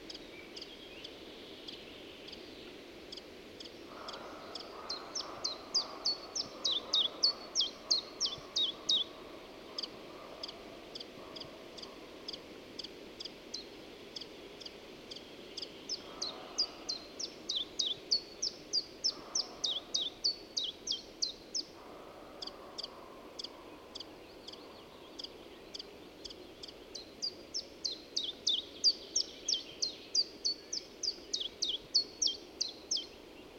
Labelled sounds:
Common Chiffchaff (Phylloscopus collybita)
- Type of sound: song